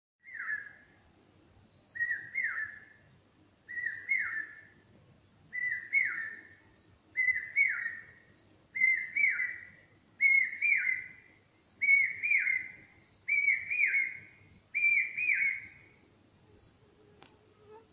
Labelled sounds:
Common Hawk-Cuckoo (Hierococcyx varius)
- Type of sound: call, song
- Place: New Barrackpore, North 24 Parganas, West Bengal, India
- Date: 2018-03-01 04:07
- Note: The bird was sitting somewhere high up in the trees. It was making these sounds for about an hour. It was an early spring morning(before sunrise) in India. The bird did not change its position during the whole time